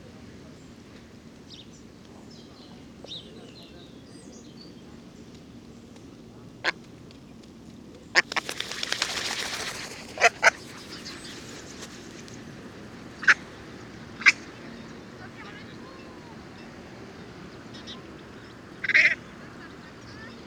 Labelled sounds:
Brant Goose (Branta bernicla)